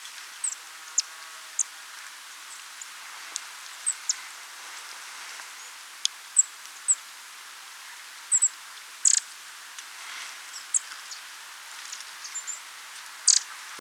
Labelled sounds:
Rufous-fronted Bushtit (Aegithalos iouschistos)